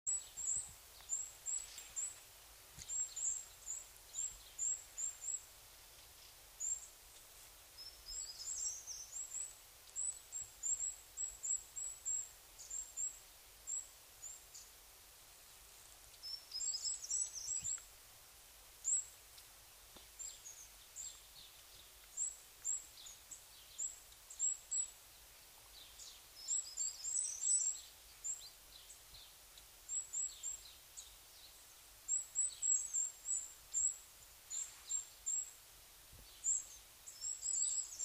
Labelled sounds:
Common Firecrest (Regulus ignicapilla)
- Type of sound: call
- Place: refugio de la serpiente, estepa, Sevilla, Andalucía, Spain
- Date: 2015-12-21
- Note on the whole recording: Bosque de repoblación de pino carrasco en sierra caliza con denso sotobosque de palmito